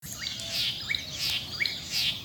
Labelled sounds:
Shining Flycatcher (Myiagra alecto)
- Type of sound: song
- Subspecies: melvillensis
- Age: adult
- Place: Tiwi, City of Darwin, Northern Territory, Australia
- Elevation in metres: 10
- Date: 2021-09-16 07:57